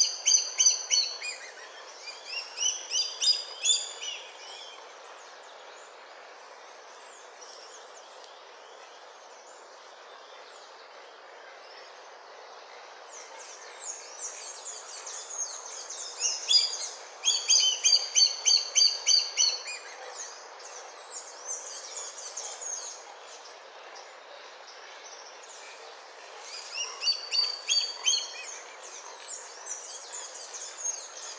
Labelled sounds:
Common Black Hawk (Buteogallus anthracinus)
- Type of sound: song